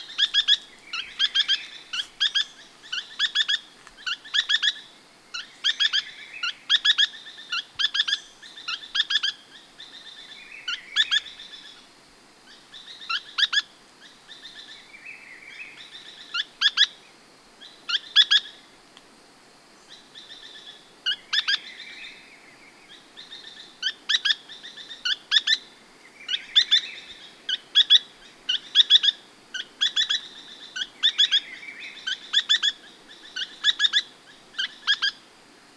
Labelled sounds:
Spix's Spinetail (Synallaxis spixi)
- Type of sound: canto